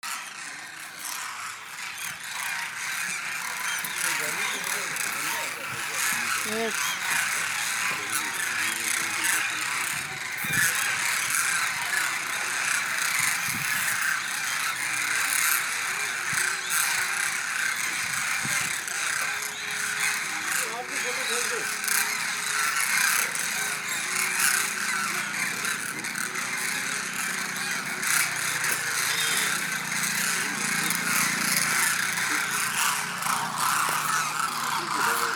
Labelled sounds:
Demoiselle Crane (Grus virgo)
- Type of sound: call
- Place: Crane feeding area, Khichan, Jodhpur, Rajasthan, India
- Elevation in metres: 220
- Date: 2018-11-15 09:30